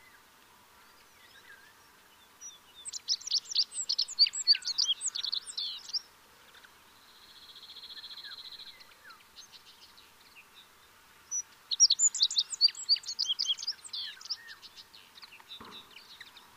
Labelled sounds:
Rock Bunting (Emberiza cia)
- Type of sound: song